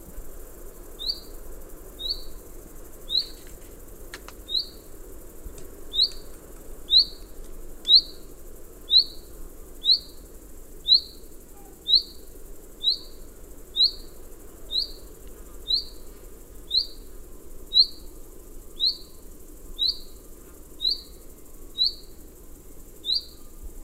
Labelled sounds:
Common Chaffinch (Fringilla coelebs)